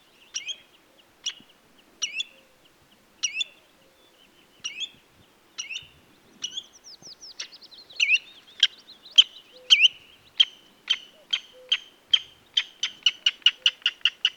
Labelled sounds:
Spotted Redshank (Tringa erythropus)
- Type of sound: alarm call